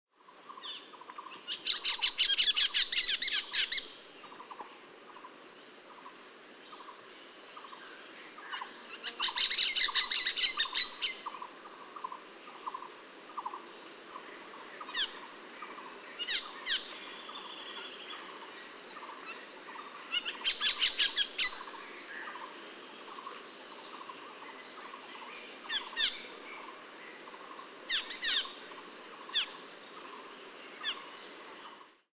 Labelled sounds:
Black Bulbul (Hypsipetes leucocephalus)
- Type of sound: call
- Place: Eagle Nest, Sessni area and lower, Arrunachal Pradesh, India
- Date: 2018-04-02 09:00